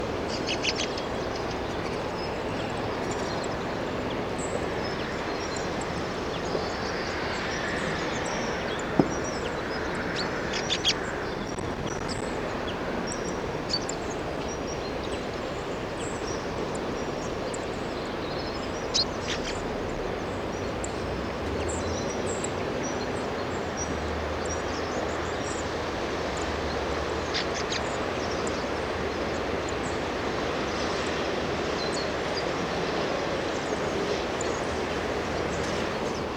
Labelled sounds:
Ring Ouzel (Turdus torquatus)
- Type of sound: 3 types of calls, call, flight call
- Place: Lège-Cap-Ferret, Gironde, Nouvelle-Aquitaine, France
- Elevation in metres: 10
- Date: 2019-10-23 09:00